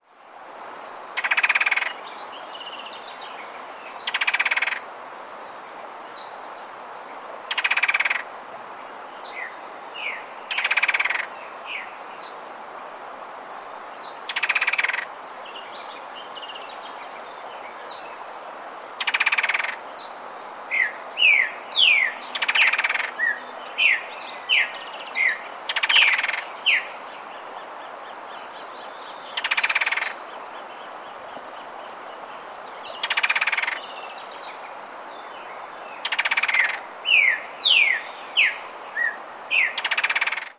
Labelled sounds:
Slaty Spinetail (Synallaxis brachyura)
- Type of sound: song
- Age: adult
- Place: Memorias del Bosque, Alejandría, Antioquia, Colombia
- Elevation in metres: 1700
- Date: 2020-04-04 08:10